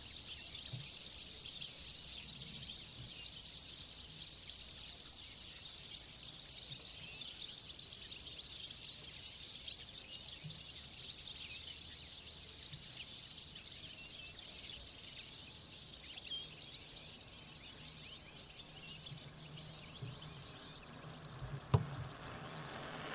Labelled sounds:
European Serin (Serinus serinus)
- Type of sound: call